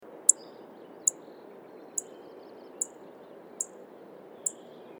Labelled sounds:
Chipping Sparrow (Spizella passerina)
- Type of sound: call
- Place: Yuba Gap, Placer County, California, United States
- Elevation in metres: 1700
- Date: 2016-07-11 06:42
- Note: Such a thin, quiet little spizella call, hard to get a good recording, this is about as good as I have gotten